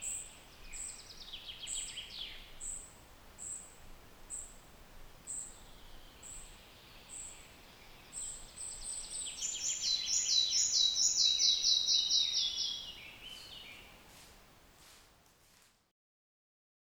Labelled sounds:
Red-breasted Flycatcher (Ficedula parva)
- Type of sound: song